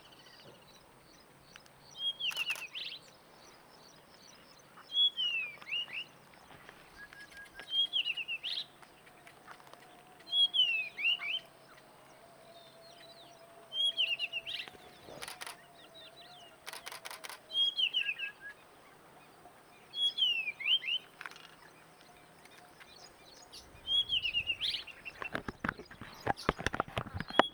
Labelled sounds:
Black Scrub Robin (Cercotrichas podobe)
- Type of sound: song
- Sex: male
- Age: adult
- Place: Jizan, Jazan Principality, Jazan Province, Saudi Arabia
- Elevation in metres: 0
- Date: 2024-03-08 08:30